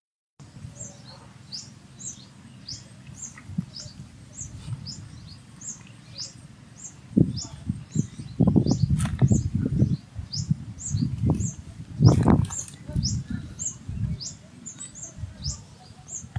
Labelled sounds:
Purple-throated Sunbird (Leptocoma sperata)
- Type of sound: call
- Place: Dinigat Island, Philippines
- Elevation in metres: 5
- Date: 2018-05-26 16:00